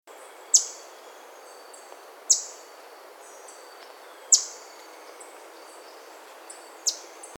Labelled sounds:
American Redstart (Setophaga ruticilla)
- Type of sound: call
- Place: Parque Nacional Yacambú, Lara, Venezuela
- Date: 2007-01-14 10:50
- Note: calls from a female plumaged bird independent of a flock